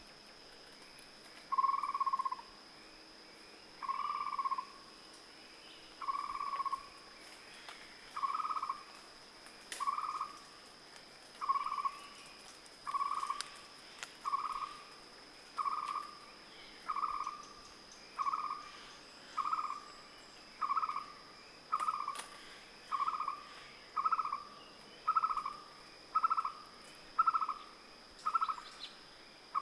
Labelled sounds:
Blue-throated Barbet (Psilopogon asiaticus)
- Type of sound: call, song
- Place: Mae Surin Waterfall NP, Mae Hong Son, Thailand
- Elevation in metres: 1100
- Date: 2018-11-21 11:37